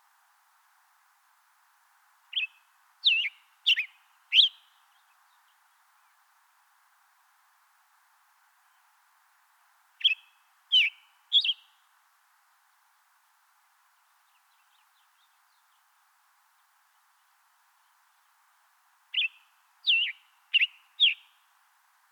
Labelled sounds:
Hepatic Tanager (Piranga hepatica)
- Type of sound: song